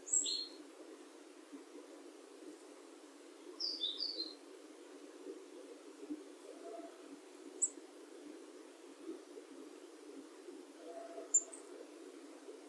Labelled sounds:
Great Tit (Parus major)
- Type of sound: call